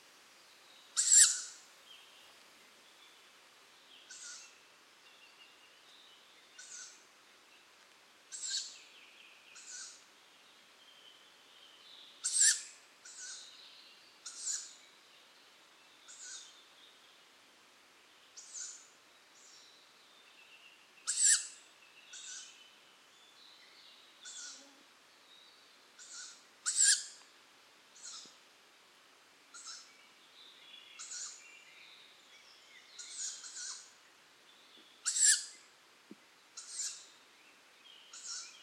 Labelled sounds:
Tawny Owl (Strix aluco)
- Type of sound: begging call
- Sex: female
- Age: juvenile
- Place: Red Bog, Gmina Goniądz, Mońki County, Podlaskie Voivodeship, Poland
- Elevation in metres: 120
- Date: 2010-06-23 21:15
- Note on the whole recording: 3 young owls and 1 adult, transfer to 1 owlet at 0:46 s